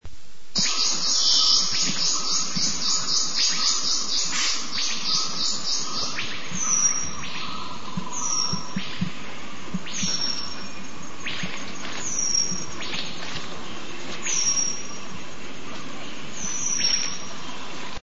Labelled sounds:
White-crowned Forktail (Enicurus leschenaulti)
- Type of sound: call
- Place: Khao Yai National Park, Nakhon Ratchasima, Thailand